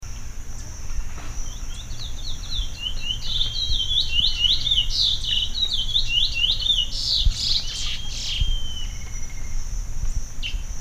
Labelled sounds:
Chestnut-bellied Seed Finch (Sporophila angolensis)
- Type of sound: call, song
- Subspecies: torrida
- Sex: male
- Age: juvenile
- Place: Estrada para a Balsa, Juruena, Mato Grosso, Brazil
- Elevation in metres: 240
- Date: 2012-01-19 09:54